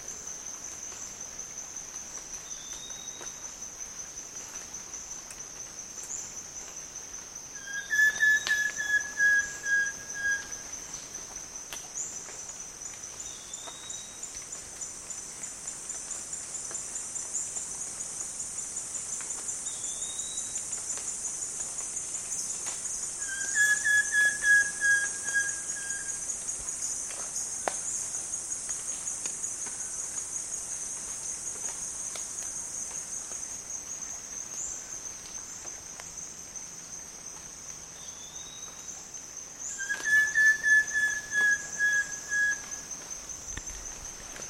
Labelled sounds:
Streak-chested Antpitta (Hylopezus perspicillatus)
- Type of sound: song